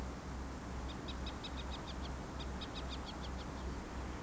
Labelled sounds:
Little Owl (Athene noctua)
- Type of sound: call
- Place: Aichtal nocmig, Stuttgart, Baden-Württemberg, Germany
- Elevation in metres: 380
- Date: 2023-07-21 21:45